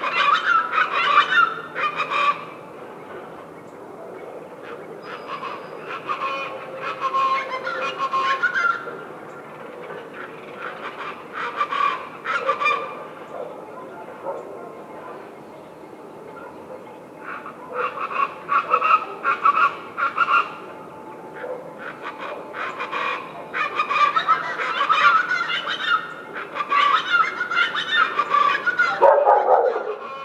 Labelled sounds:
Plain Chachalaca (Ortalis vetula)
- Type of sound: song